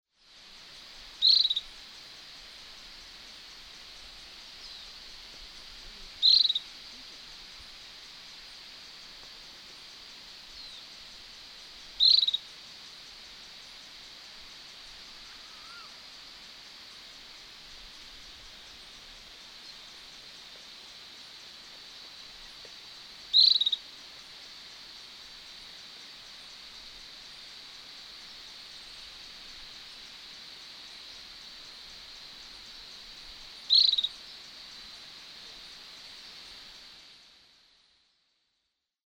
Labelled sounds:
Tropical Pewee (Contopus cinereus)
- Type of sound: call
- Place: Kirí Lodge, Cartago, Costa Rica
- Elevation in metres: 1300
- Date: 2016-07-20 12:50
- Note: Calling from a medium-height tree adjacent to pasture and light secondary woodland